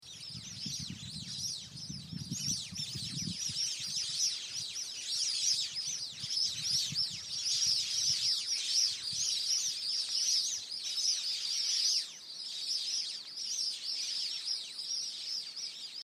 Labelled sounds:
Plumed Whistling Duck (Dendrocygna eytoni)
- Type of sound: flight call
- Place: Broome Bird Observatory, Western Australia, Australia
- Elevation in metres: 20
- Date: 2015-03-24 18:45
- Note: Flock of approx. 250 passing overhead at dusk